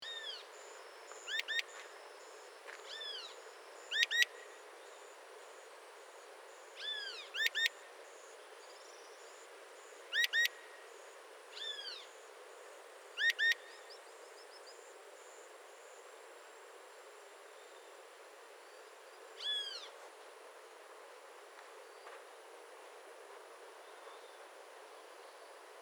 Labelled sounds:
Pied Plover (Hoploxypterus cayanus)
- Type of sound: call
- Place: Cristalino Jungle Lodge, MT, Brazil
- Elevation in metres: 250
- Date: 2009-09-24 16:00